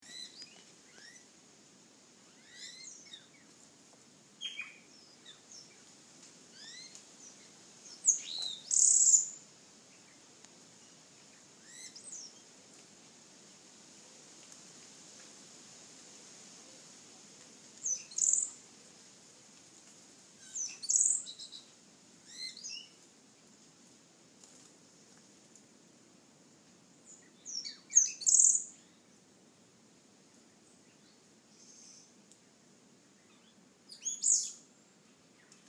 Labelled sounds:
Polynesian Starling (Aplonis tabuensis)
- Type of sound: song
- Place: Ofu, Manu'a, United States
- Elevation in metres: 480
- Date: 2015-11-25 05:30
- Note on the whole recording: About 20 up in the canopy, this was four birds, not sure how many exactly were vocalizing but definitely more than one of them